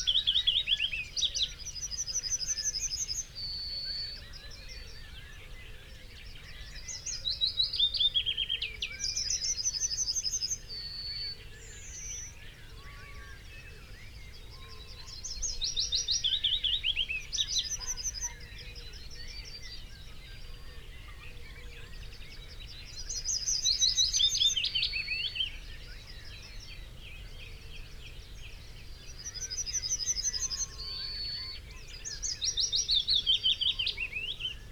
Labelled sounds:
Willow Warbler (Phylloscopus trochilus)
- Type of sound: song